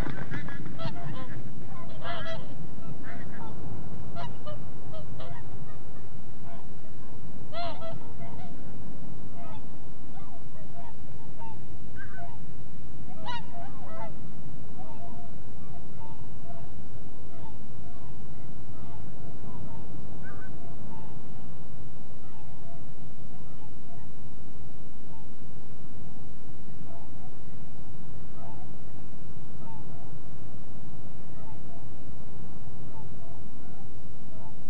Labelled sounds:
Whooper Swan (Cygnus cygnus)
- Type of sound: nocturnal flight call